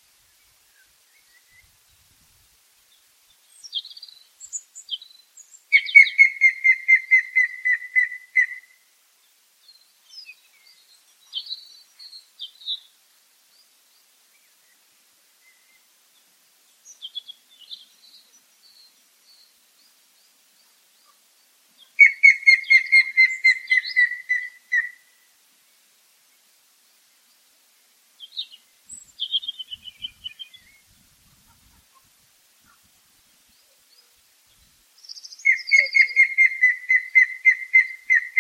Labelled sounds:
Grey-headed Woodpecker (Picus canus)
- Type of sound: call